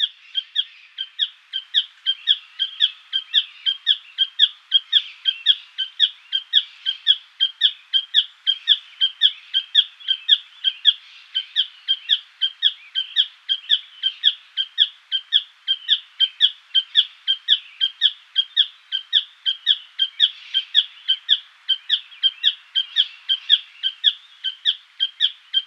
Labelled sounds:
Magellanic Tapaculo (Scytalopus magellanicus)
- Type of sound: song